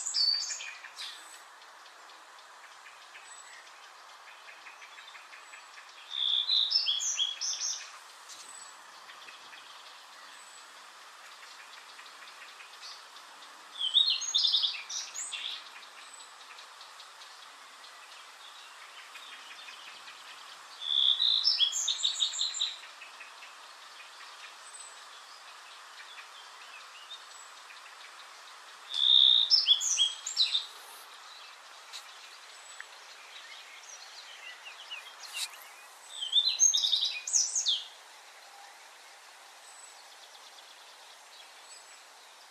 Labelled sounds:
Common Redstart (Phoenicurus phoenicurus)
- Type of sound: song